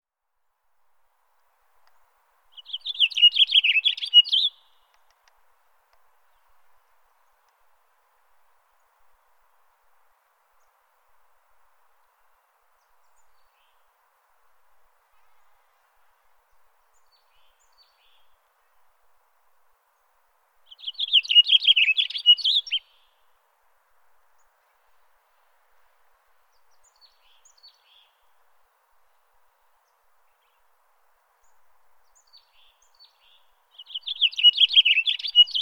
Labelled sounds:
Cassin's Finch (Haemorhous cassinii)
- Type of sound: song
- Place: May Lake, Yosemite NP, California, United States
- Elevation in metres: 1645
- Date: 2008-06-30 18:10